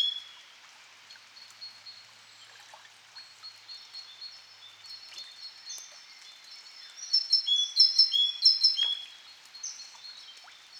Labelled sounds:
Great Tit (Parus major)
- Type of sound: song